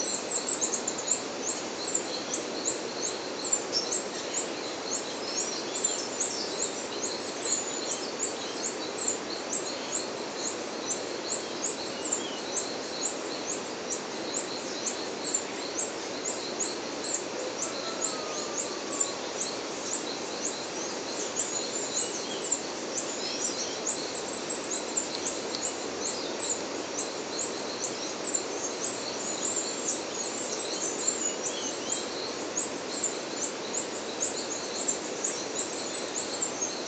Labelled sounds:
Grey-chinned Hermit (Phaethornis griseogularis)
- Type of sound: song